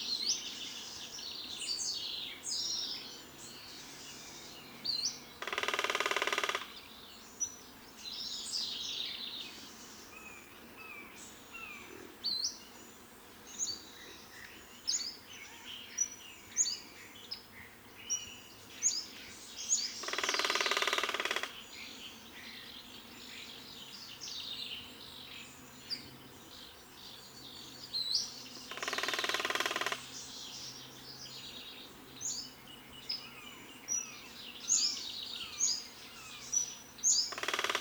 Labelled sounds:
Nuttall's Woodpecker (Dryobates nuttallii)
- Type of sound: drumming